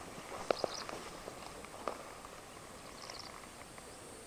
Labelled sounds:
Sun Lark (Galerida modesta)
- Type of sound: flight call
- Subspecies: modesta
- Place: Mole National Park, Ghana
- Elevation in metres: 460
- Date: 2017-04-10 17:00
- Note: Faint, given in flight. Lots of ephemeral grass cover on the laterite pans this year